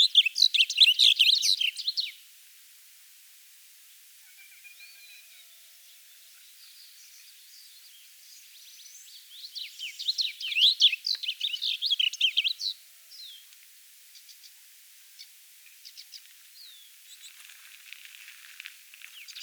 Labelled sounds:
Blue Grosbeak (Passerina caerulea)
- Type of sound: song